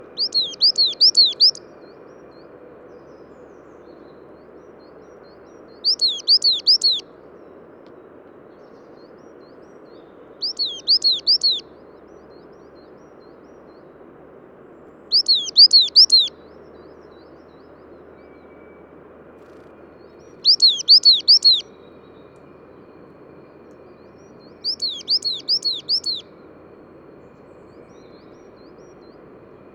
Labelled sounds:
Coal Tit (Periparus ater)
- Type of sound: song
- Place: Vivario, Haute-Corse, Corsica, France
- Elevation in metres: 1100
- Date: 2014-04-25 09:00